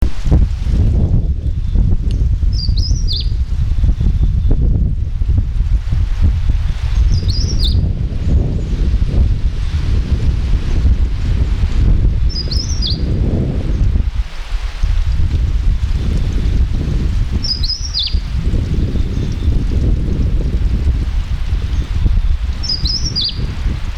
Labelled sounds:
Chestnut-headed Tesia (Cettia castaneocoronata)
- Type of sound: call
- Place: Kanpetlet (near Nghka), Mindat, Chin State, Myanmar
- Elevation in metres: 3000
- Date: 2017-02-10 07:00